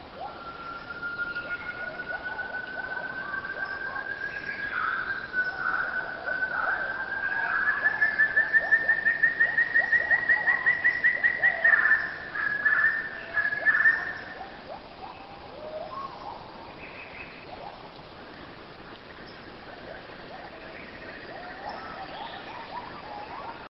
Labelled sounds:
Ferruginous Partridge (Caloperdix oculeus)
- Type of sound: song